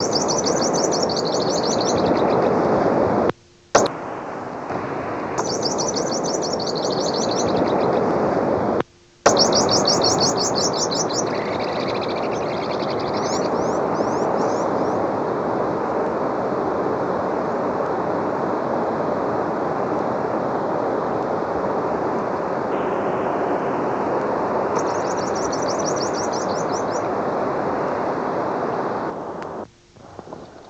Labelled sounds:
Rufous-eared Brushfinch (Atlapetes rufigenis)
- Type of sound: song
- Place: Llanganuco lakes, Huascaran National Park, Ancash, Peru
- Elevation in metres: 3870
- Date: 2003-06-24 13:45
- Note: Group of three individuals